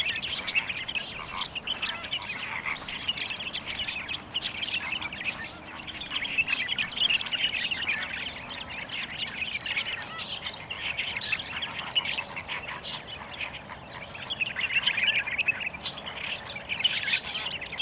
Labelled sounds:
Greater Flamingo (Phoenicopterus roseus)
- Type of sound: call